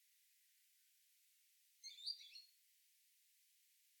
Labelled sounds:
Green Sandpiper (Tringa ochropus)
- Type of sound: nocturnal flight call
- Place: Nijmegen, Nijmegen, Gelderland, Netherlands
- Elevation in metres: 30
- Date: 2020-08-25 03:15